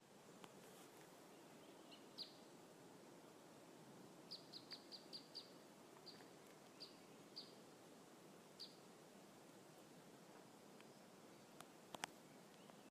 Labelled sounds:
Red Crossbill (Loxia curvirostra)
- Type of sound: call, flight call
- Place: Bonners Ferry, Boundary County, Idaho, United States
- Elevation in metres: 1400
- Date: 2014-06-26 07:00